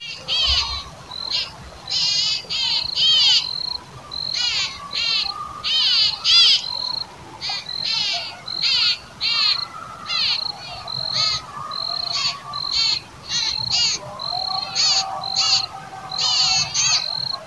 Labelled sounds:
Large Grey Babbler (Argya malcolmi)
- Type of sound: begging call, call
- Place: Parbhani, Parbhani, Maharashtra, India
- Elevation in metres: 400
- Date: 2021-12-14 16:30